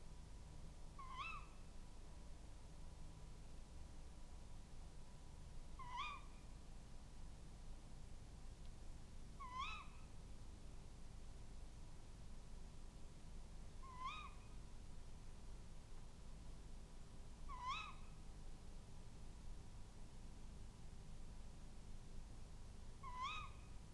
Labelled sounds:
Tawny Owl (Strix aluco)
- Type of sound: call